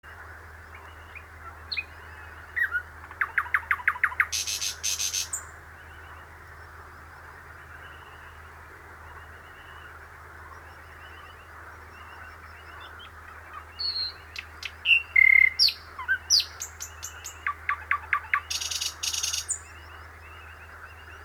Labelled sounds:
Thrush Nightingale (Luscinia luscinia)
- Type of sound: song
- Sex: male
- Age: adult
- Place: Mariinsko-Posadskiy rayon, Chuvashia, Russian Federation
- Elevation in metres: 50
- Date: 2023-05-16 20:30